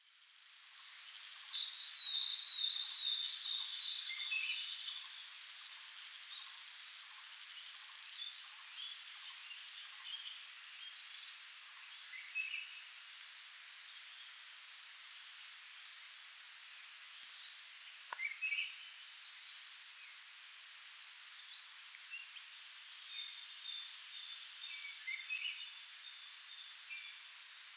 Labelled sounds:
Long-tailed Broadbill (Psarisomus dalhousiae)
- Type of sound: song
- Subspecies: dalhousiae
- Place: Nam Kat Yorla Pa (waterfall road), Oudomxay, Laos
- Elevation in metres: 1000
- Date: 2023-04-01 10:00
- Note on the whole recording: Two birds singing, one reasonably close and 2nd bird further in background